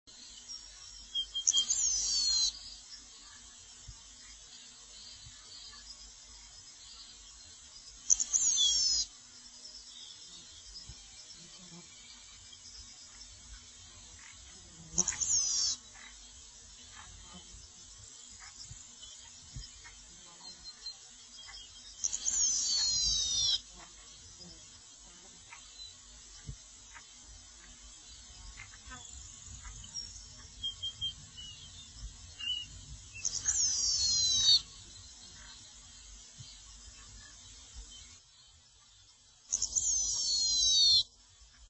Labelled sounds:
Yellowish Pipit (Anthus lutescens)
- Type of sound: song
- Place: Estancia S. Juan Poriahu, Corrientes, Argentina
- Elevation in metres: 30
- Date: 2002-11-26 19:05
- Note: songs of perched bird